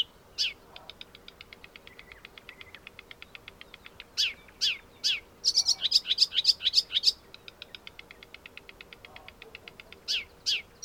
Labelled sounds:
Blyth's Reed Warbler (Acrocephalus dumetorum)
- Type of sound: song